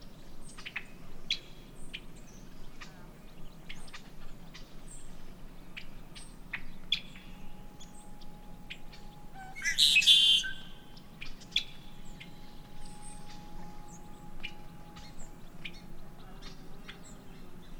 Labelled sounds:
Red-winged Blackbird (Agelaius phoeniceus)